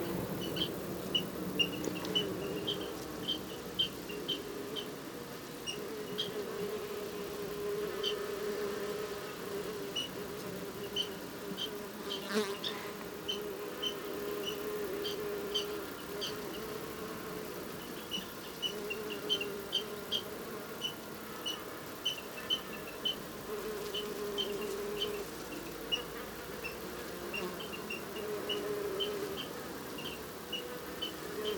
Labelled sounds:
Water Rail (Rallus aquaticus)
- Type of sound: call
- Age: adult, juvenile
- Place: Arrondissement de Poitiers (near Beaumont Saint-Cyr), Vienne, Nouvelle-Aquitaine, France
- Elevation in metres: 140
- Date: 2014-08-20 11:00
- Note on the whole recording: Juveniles calling or only adults, to be confirm